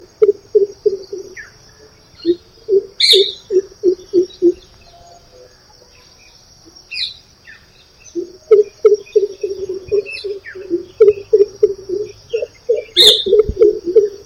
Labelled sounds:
Greater Coucal (Centropus sinensis)
- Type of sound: call
- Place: Narendrapur, West Bengal, India
- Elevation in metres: 00
- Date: 2011-11-19